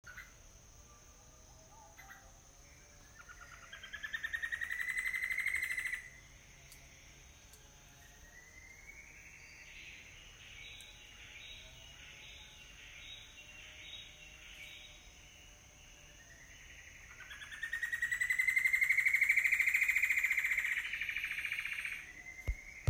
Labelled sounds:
Plumbeous Antbird (Myrmelastes hyperythrus)
- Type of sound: song
- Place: Centro de Investigación y Conservación de Río Los Amigos (CICRA), Peru
- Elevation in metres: 260
- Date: 2018-05-20 08:00